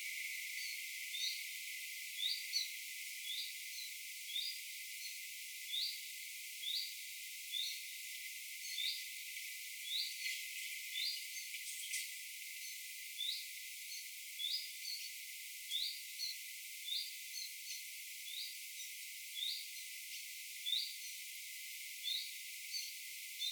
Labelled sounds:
Common Chiffchaff (Phylloscopus collybita)
- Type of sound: call